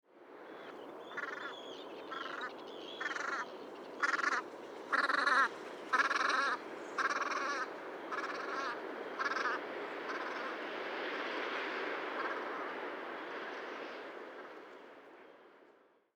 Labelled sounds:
Velvet Scoter (Melanitta fusca)
- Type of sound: call
- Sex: female
- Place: Storskäret, Röder Uppland, Sweden
- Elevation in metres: 10
- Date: 2017-05-21 05:13